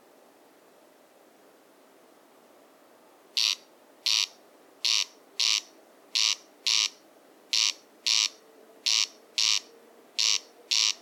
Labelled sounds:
Corn Crake (Crex crex)
- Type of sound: song